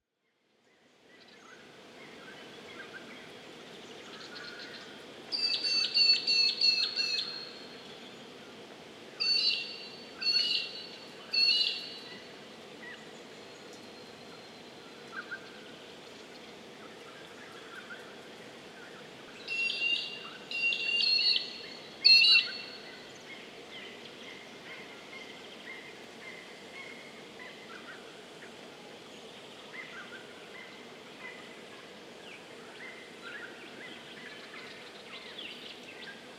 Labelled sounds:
Magpie-lark (Grallina cyanoleuca)
- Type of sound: song
- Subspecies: cyanoleuca
- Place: Coorongooba campground, Wollemi NP, New South Wales, Australia
- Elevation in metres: 280
- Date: 2019-03-04 09:30